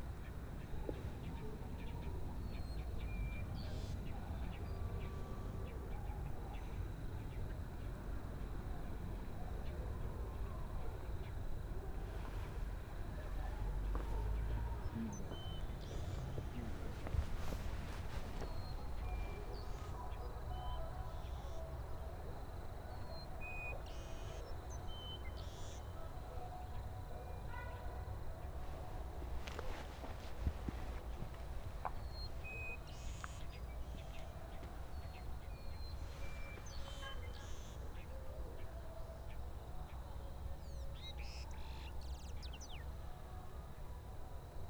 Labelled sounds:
Peruvian Meadowlark (Leistes bellicosus)
- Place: Celendin (near Celendín), Celendín Province, Cajamarca, Peru
- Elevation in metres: 2900
- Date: 2021-12-18 18:00